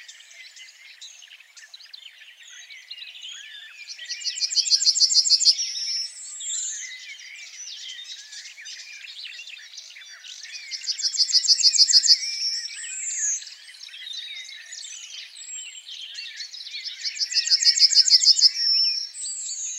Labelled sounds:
Yellowhammer (Emberiza citrinella)
- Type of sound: song